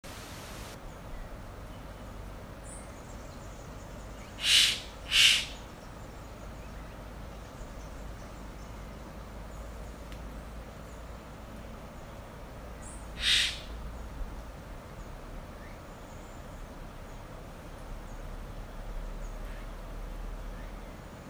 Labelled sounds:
White-collared Jay (Cyanolyca viridicyanus)
- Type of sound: call
- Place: Wayqecha Research Station, Manu Road, Peru
- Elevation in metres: 2900
- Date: 2018-08-26 08:00